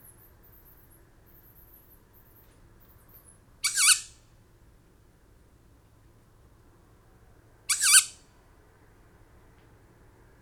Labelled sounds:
Tawny Owl (Strix aluco)
- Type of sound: begging call